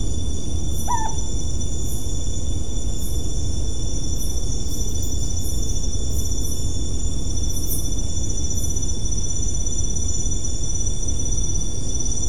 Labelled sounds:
Collared Scops Owl (Otus lettia)
- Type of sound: song
- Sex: male
- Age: adult
- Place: Kho Hong (near Tambon Kho Hong), Amphoe Hat Yai, Chang Wat Songkhla, Thailand
- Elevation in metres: 220
- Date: 2023-08-22 19:30